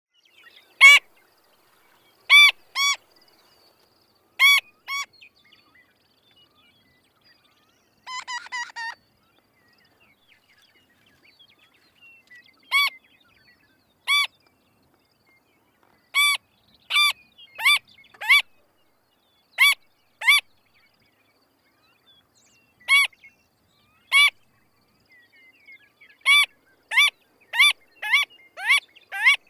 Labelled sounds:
Marbled Godwit (Limosa fedoa)
- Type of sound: call
- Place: Bowdoin National Wildlife Refuge, Phillips Co., Montana, United States
- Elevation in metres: 700
- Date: 2015-06-04 06:45
- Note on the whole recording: one called on dirt road through refuge in front of my car (upset by my presence), a second one called behind my car